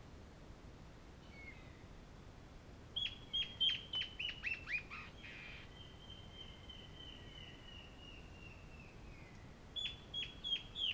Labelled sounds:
Peruvian Warbling Antbird (Hypocnemis peruviana)
- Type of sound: song